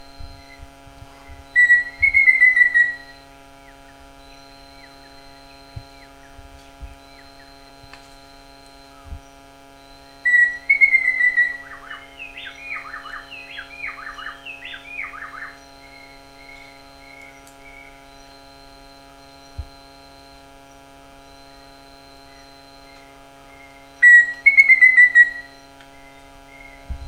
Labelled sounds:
Black-faced Antthrush (Formicarius analis)
- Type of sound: song
- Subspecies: paraensis
- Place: Reserva Biologica do Gurupi, Brazil
- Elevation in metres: 190
- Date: 2017-12-10 07:30